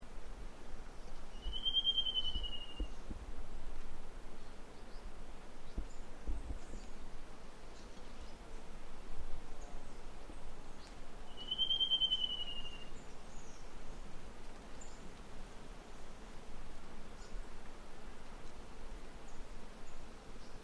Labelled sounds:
Slaty-crowned Antpitta (Grallaricula nana)
- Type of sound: song
- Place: FUNDEGAR ('Rio Blanco'), Manizales, Caldas, Colombia
- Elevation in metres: 2600
- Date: 2011-02-02 09:49
- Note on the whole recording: singing from within dense ground cover with some emergent trees - unseen